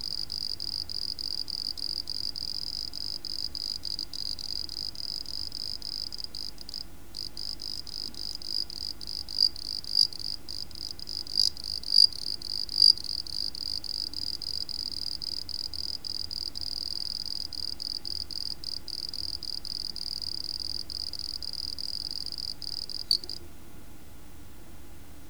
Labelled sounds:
Tinkling leaf-runner (Homoeoxipha lycoides)
- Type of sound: courtship song